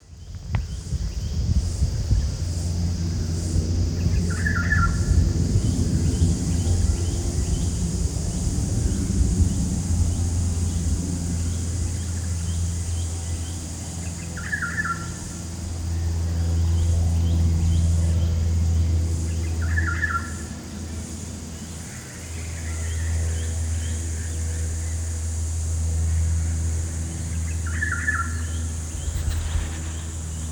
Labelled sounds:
Olive-backed Oriole (Oriolus sagittatus)
- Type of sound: song
- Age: adult
- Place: Carindale, Brisbane City, Queensland, Australia
- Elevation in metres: 30
- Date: 2022-12-11 09:00